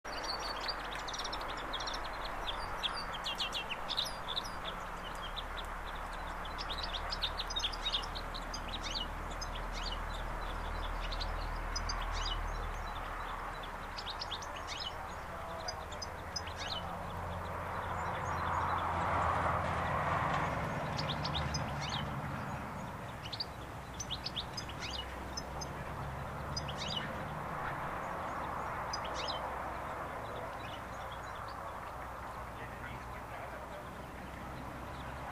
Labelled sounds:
European Goldfinch (Carduelis carduelis)
- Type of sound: call, flight call, song
- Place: refugio de la serpiente, estepa, Sevilla, Andalucía, Spain
- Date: 2015-01-10